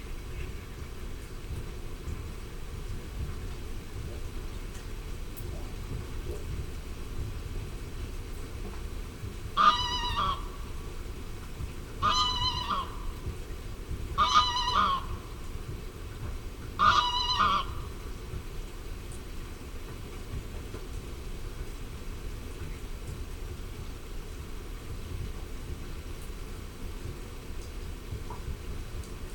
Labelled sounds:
Greylag Goose (Anser anser)
- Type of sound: call